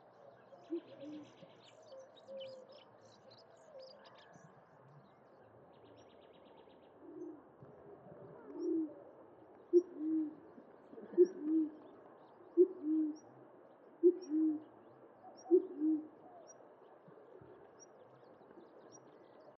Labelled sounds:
Band-tailed Pigeon (Patagioenas fasciata)